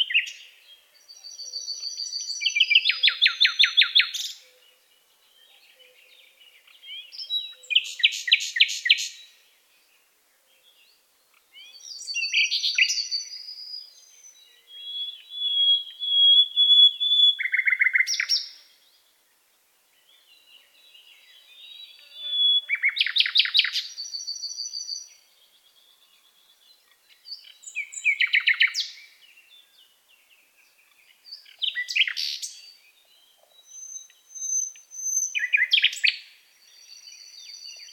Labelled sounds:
Common Nightingale (Luscinia megarhynchos)
- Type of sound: song